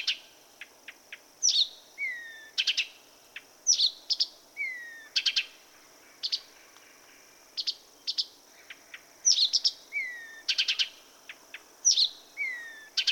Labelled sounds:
Blyth's Reed Warbler (Acrocephalus dumetorum)